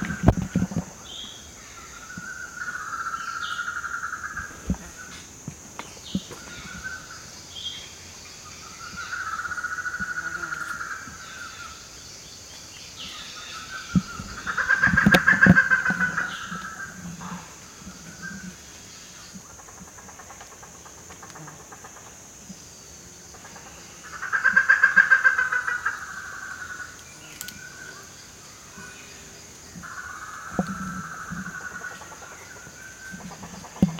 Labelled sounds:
Germain's Peacock-Pheasant (Polyplectron germaini)
- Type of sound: song